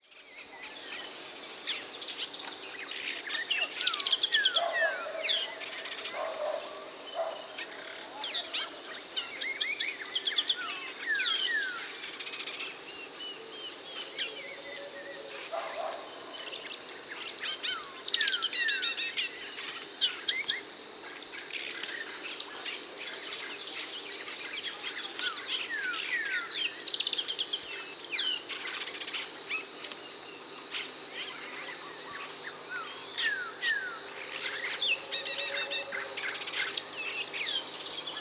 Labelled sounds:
Black-and-white Seedeater (Sporophila luctuosa)
- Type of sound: song
- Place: Arutam community, Ecuador
- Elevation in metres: 950
- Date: 2015-02-12 08:30